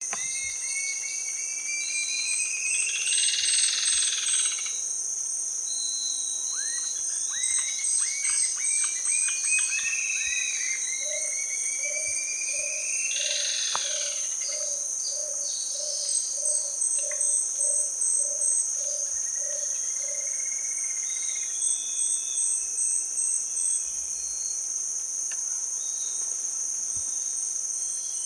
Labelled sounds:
White-chinned Jacamar (Galbula tombacea)
- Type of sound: song
- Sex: male
- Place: Uarini, State of Amazonas, Brazil
- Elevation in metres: 40
- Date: 2018-04-05 08:00